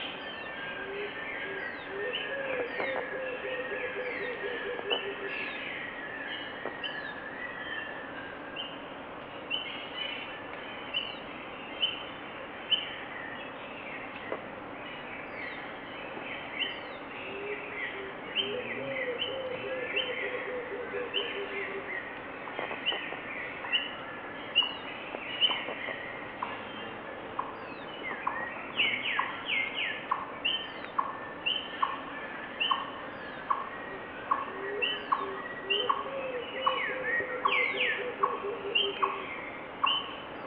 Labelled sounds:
Eastern Bronze-naped Pigeon (Columba delegorguei)
- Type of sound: song
- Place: Vikongwa camp and general area, Ndundulu, Udzungwa Mts, Tanzania
- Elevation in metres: 1575
- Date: 2018-11-04 15:38
- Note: Volume increase and very aggressive low pass filter applied using Audacity